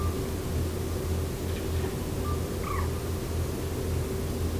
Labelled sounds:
Common Moorhen (Gallinula chloropus)
- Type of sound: call
- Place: Ayrens, Cantal, Auvergne-Rhône-Alpes, France
- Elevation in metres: 600
- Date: 2020-03-24 20:28